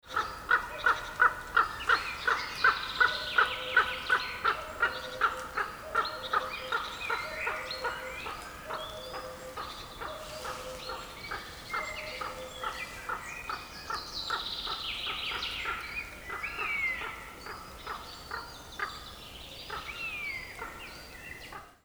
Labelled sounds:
Northern Raven (Corvus corax)
- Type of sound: call
- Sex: male
- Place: Salgótarján, Salgótarjáni, Nógrád County, Hungary
- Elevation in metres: 550
- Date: 2014-05-05 14:53